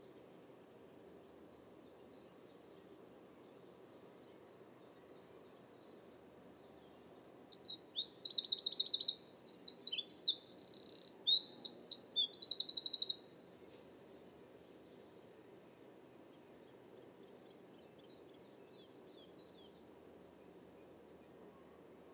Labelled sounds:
Eurasian Wren (Troglodytes troglodytes)
- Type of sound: song